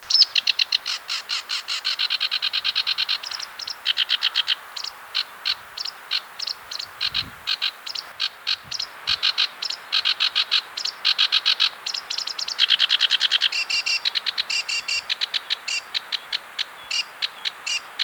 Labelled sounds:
Sedge Warbler (Acrocephalus schoenobaenus)
- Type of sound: song
- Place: Vindbrovägen, Årike Fyris, Uppsala län, Sweden
- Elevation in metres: 10
- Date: 1996-06-04 00:10
- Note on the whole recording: Somewhat filtered in the low freq range